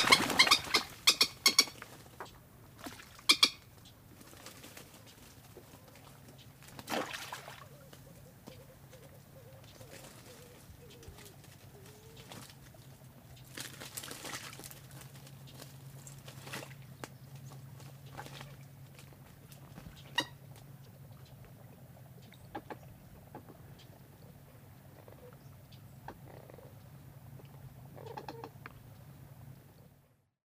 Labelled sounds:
Common Gallinule (Gallinula galeata)
- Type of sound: call